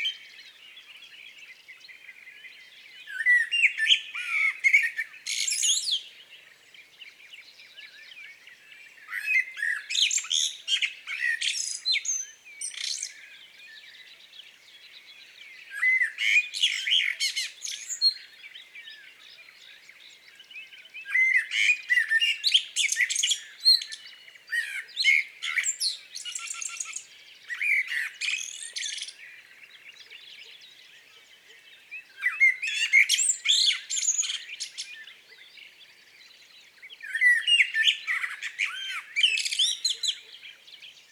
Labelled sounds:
Common Blackbird (Turdus merula)
- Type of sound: song